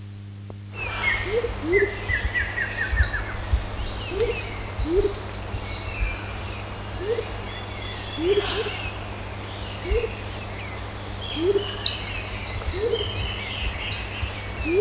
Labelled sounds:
Amazonian Motmot (Momotus momota)
- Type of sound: call
- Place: Pantiacolla Lodge, Madre de Dios, Peru
- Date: 2001-10-10
- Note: Certainty: 99%. series of calls. Habitat: Evergreen lowland forest, Terra firme forest. Ref: PC12B676